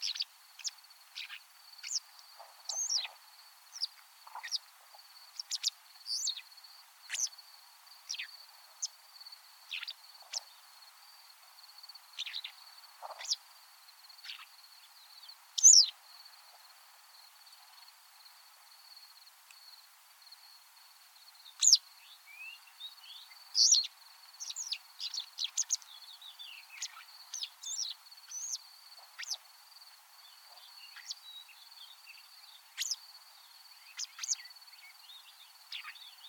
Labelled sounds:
Citrine Wagtail (Motacilla citreola)